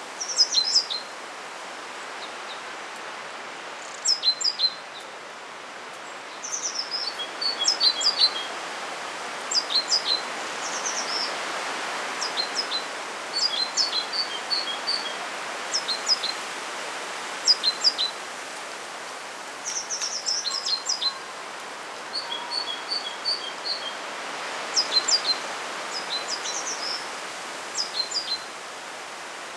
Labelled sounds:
Great Tit (Parus major)
- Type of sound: song